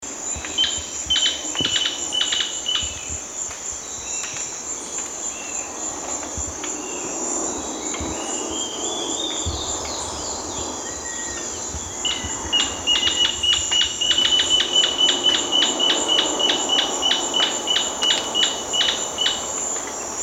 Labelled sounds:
Blue-necked Jacamar (Galbula cyanicollis)
- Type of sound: call, song
- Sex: male
- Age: adult
- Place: Tupana lodge, Amazonas, Brazil
- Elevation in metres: 40
- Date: 2020-08-16 07:00